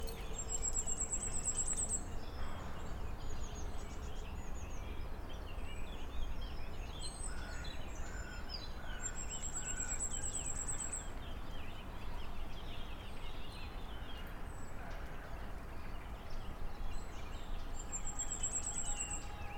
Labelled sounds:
Common Firecrest (Regulus ignicapilla)
- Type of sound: song
- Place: Rome, Metropolitan City of Rome, Lazio, Italy
- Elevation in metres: 60
- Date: 2022-03-21 11:00